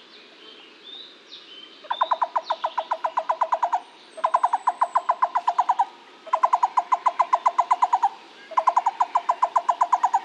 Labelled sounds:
Chinese Barbet (Psilopogon faber)
- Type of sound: song